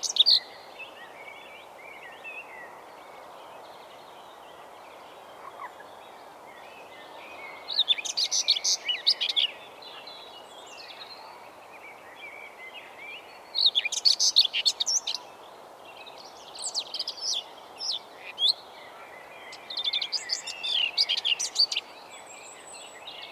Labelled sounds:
Common Whitethroat (Curruca communis)